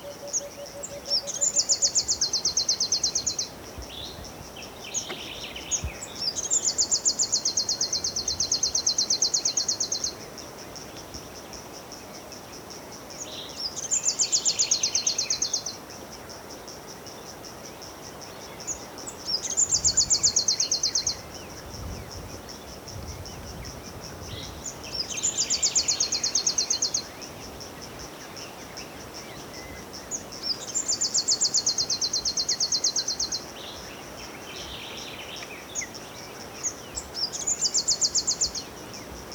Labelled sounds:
Neergaard's Sunbird (Cinnyris neergaardi)
- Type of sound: song